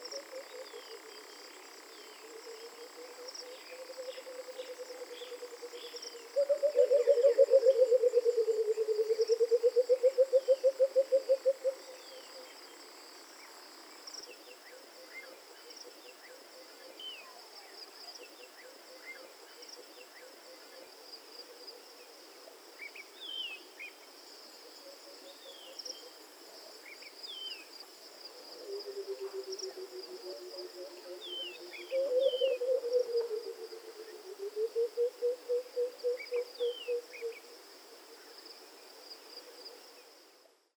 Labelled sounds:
White-browed Coucal (Centropus superciliosus)
- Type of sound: song